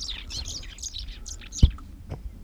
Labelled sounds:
Lark-like Bunting (Emberiza impetuani)
- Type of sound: call
- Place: Lusthof, Jagersfontein, Free State, South Africa
- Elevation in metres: 1400
- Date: 2023-09-04 08:30